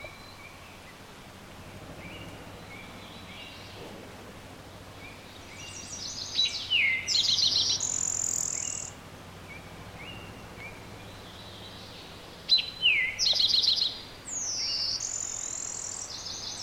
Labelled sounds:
Eastern Towhee (Pipilo erythrophthalmus)
- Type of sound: song